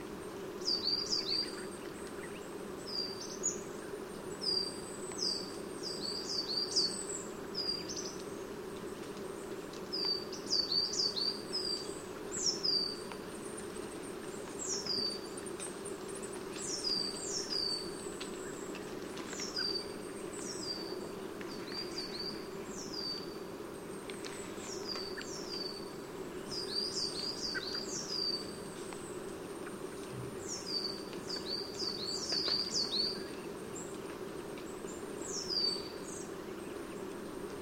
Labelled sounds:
Coal Tit (Periparus ater)